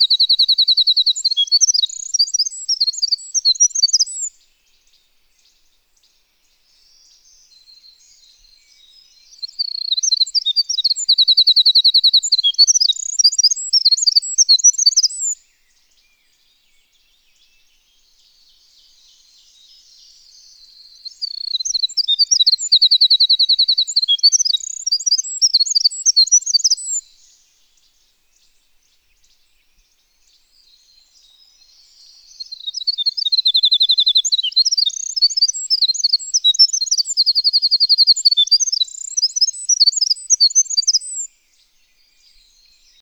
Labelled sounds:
Winter Wren (Troglodytes hiemalis)
- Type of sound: song